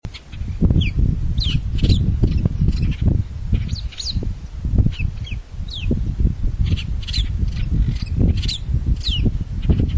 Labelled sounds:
Brown-and-yellow Marshbird (Pseudoleistes virescens)
- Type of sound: call
- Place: Banhado do Maçarico region, Rio Grande, Rio Grande do Sul, Brazil
- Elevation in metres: 6
- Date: 2011-07-08 11:00